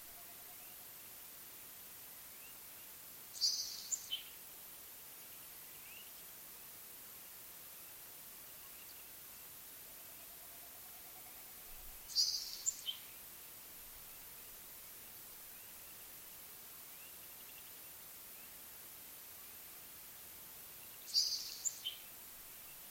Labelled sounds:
Nelson's Sparrow (Ammospiza nelsoni)
- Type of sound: song